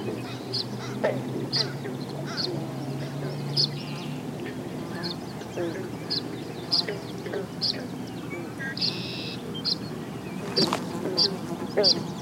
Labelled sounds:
Tree Swallow (Tachycineta bicolor)
- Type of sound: begging call